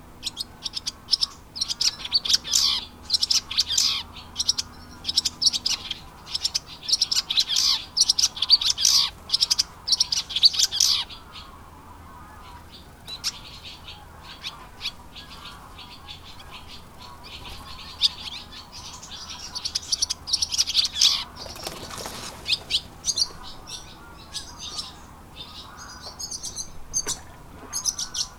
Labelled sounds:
Barn Swallow (Hirundo rustica)